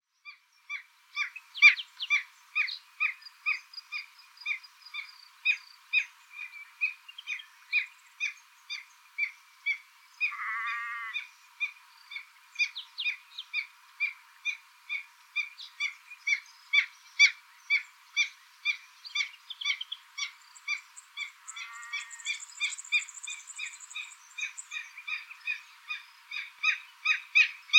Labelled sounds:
Giant Kingfisher (Megaceryle maxima)
- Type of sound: flight call
- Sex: male
- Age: adult
- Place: City of Matlosana (near Klerksdorp), Southern DC, North West, South Africa
- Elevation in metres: 1300
- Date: 2021-12-28 15:30
- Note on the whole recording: Calling as it flew over Schonnspruit